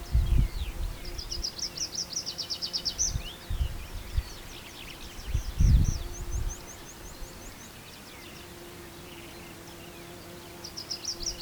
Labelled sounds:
Tree Pipit (Anthus trivialis)
- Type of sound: song